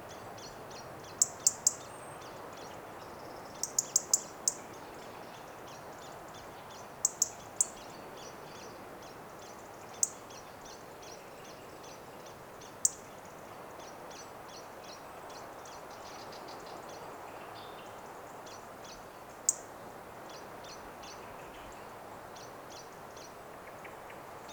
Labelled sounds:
European Robin (Erithacus rubecula)
- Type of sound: call